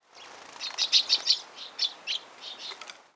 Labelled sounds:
Eurasian Tree Sparrow (Passer montanus)
- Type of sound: call
- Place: Järveküla, Viljandi Parish, Viljandi maakond, Estonia
- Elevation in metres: 50
- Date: 2024-01-20 10:30
- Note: "Chak" calls